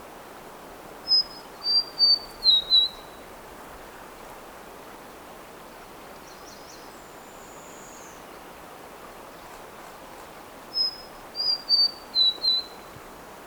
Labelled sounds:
Large-billed Leaf Warbler (Phylloscopus magnirostris)
- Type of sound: song
- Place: Huzhu Mountains, Qinghai, China
- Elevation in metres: 3000
- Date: 2013-06-03 08:00